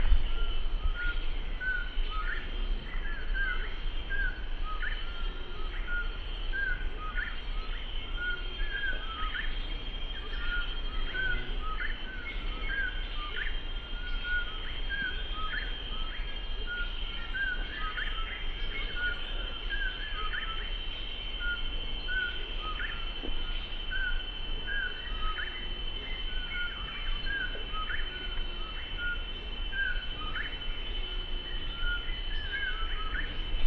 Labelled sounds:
Large-headed Flatbill (Ramphotrigon megacephalum)
- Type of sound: dawn song
- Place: Orquidea del Manu, Abuná, Departamento de Pando, Bolivia
- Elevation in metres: 140
- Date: 2021-10-04 06:03
- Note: At a clearing near a bamboo field and still some high terra firme forest